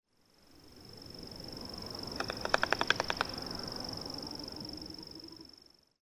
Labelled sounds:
Short-eared Owl (Asio flammeus)
- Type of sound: wing clap
- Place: Biebrza National Park, Podlaskie Voivodeship, Poland
- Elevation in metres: 110
- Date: 2015-06-02 22:30
- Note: habitat: wet meadows